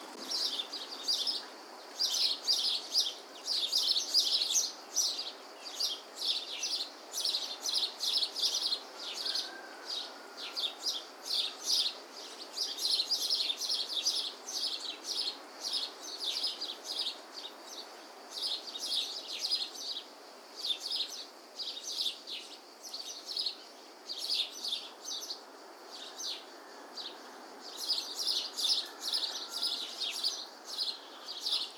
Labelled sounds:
Italian Sparrow (Passer italiae)
- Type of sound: call
- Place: Rosumarinu, Porto-Vecchio, France
- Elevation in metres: 10
- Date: 2023-07-02 18:00
- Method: in the hand